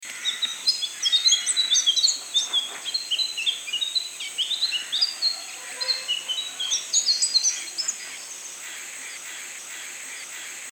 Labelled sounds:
Olive Sunbird (Cyanomitra olivacea)
- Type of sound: song
- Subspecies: granti
- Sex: male
- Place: Wete, North Pemba Region, Tanzania
- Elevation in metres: 10
- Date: 2017-10-21 06:24
- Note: Surely Olive Sunbird must actually be at least 2, perhaps 3 species based on song